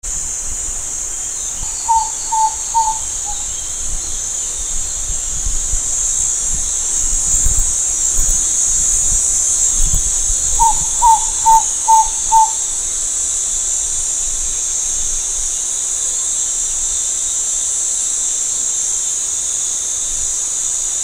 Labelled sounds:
Rainforest Scops Owl (Otus rutilus)
- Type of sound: call
- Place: Chez Arol, Masoala NP, Madagascar
- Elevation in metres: 200
- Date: 2013-12-06 05:00